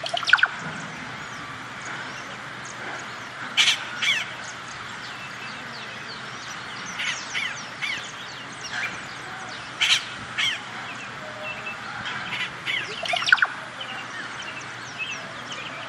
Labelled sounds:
Yellow-rumped Cacique (Cacicus cela)